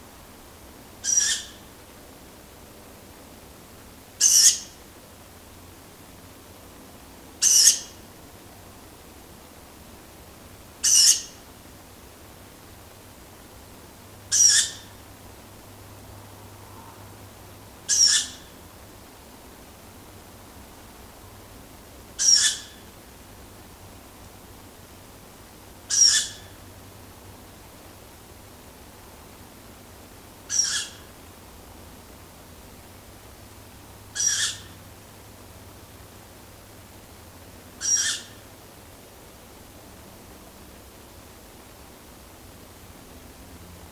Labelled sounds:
Tawny Owl (Strix aluco)
- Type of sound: begging call